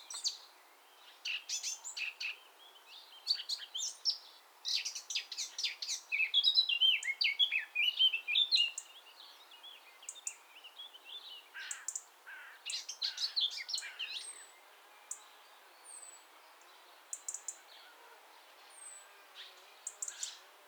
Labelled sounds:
Eurasian Blackcap (Sylvia atricapilla)
- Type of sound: song